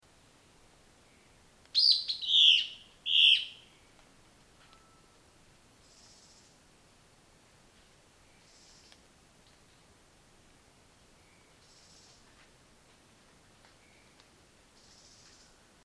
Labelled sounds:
Black-billed Scythebill (Campylorhamphus falcularius)
- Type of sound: song
- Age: adult
- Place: Reserva Biológica do Tinguá, Nova Iguaçu, RJ, Brazil
- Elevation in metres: 850
- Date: 2018-06-17 10:00